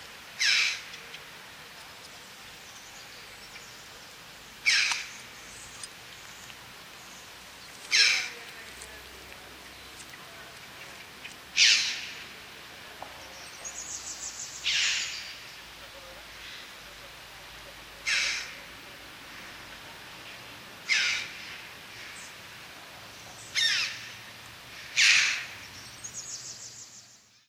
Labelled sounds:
Red-billed Chough (Pyrrhocorax pyrrhocorax)
- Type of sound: call